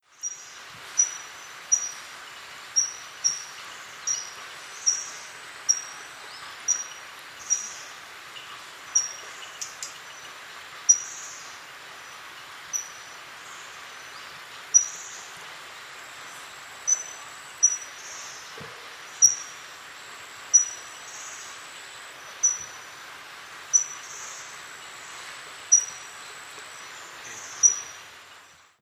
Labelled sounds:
Pale-legged Leaf Warbler (Phylloscopus tenellipes)
- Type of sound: call
- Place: Phnom Penh, Lvea Em, Kandal Province, Cambodia
- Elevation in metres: 10
- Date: 2018-10-19 13:00